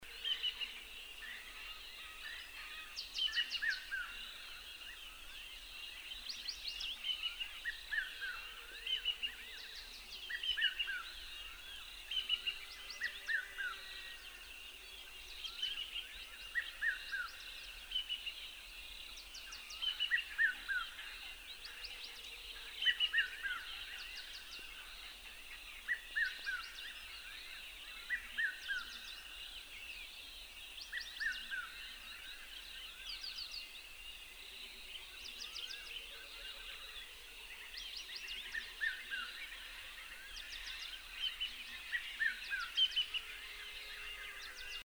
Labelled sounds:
Red-chested Cuckoo (Cuculus solitarius)
- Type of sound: song
- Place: Mpala Safari Lodge, South Africa
- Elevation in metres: 360
- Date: 2018-11-11 05:30
- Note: "quick three beers"